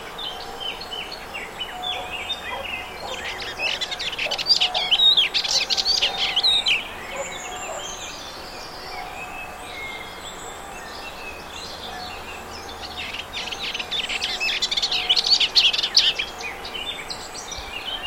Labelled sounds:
Melodious Warbler (Hippolais polyglotta)
- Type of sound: song